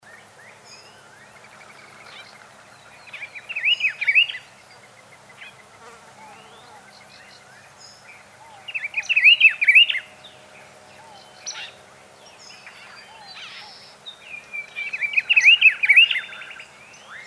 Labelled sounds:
Rufous-browed Peppershrike (Cyclarhis gujanensis)
- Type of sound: song
- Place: La Paz, Departamento de La Paz, Honduras
- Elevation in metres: 600
- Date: 2020-07-24 07:30